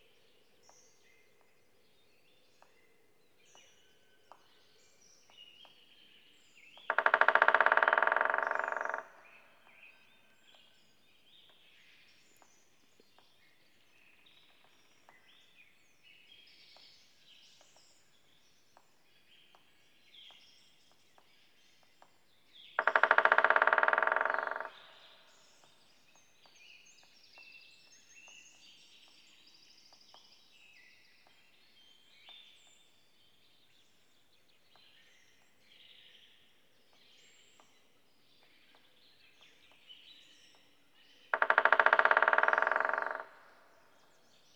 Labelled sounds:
White-backed Woodpecker (Dendrocopos leucotos)
- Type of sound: drumming